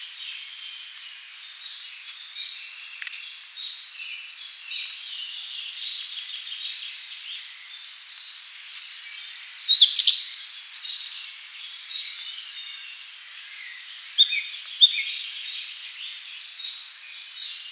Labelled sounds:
Collared Flycatcher (Ficedula albicollis)
- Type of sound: call, song
- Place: Zommange, Moselle, Grand Est, France
- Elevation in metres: 240
- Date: 2017-06-04 17:00